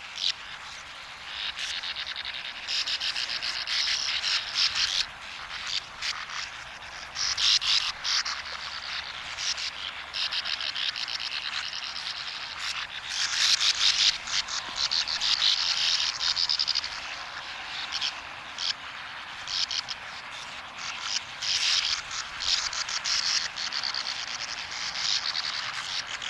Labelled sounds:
Sand Martin (Riparia riparia)